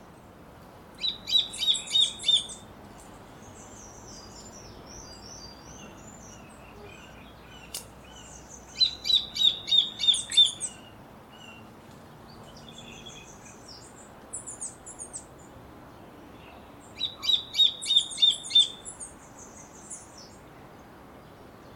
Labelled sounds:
Orange-eyed Thornbird (Phacellodomus erythrophthalmus)
- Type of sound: song
- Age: adult
- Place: Resende, Rio de Janeiro, Brazil
- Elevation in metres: 800
- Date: 2021-09-23 6:36